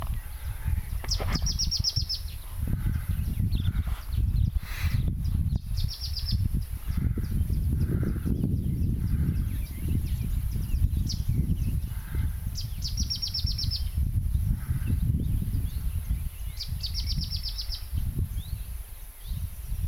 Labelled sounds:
Namaqua Warbler (Phragmacia substriata)
- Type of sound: call
- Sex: male
- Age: adult
- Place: Picnic site 5, Soetdoring NR, Free State, South Africa
- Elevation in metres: 1300
- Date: 2022-01-07 07:30